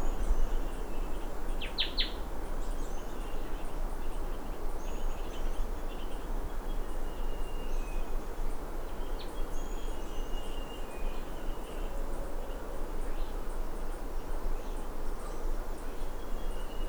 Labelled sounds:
Rufous-breasted Antpitta (Grallaricula leymebambae)
- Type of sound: Call +subsong + alarm call
- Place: Reserva Geobotánico Pululahua, Pichincha, Ecuador
- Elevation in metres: 2300
- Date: 2022-12-05 05:43